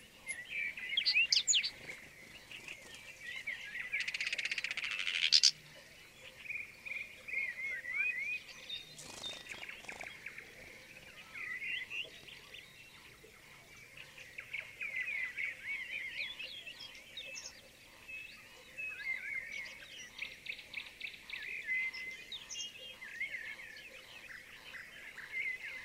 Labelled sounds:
Whinchat (Saxicola rubetra)